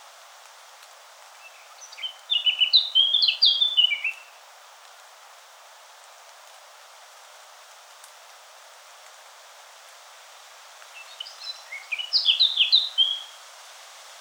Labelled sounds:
Eurasian Blackcap (Sylvia atricapilla)
- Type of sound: song